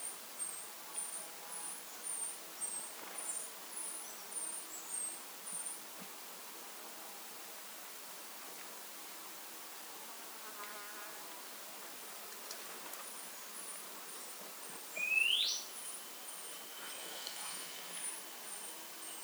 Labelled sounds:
Chestnut-capped Piha (Lipaugus weberi)
- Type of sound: song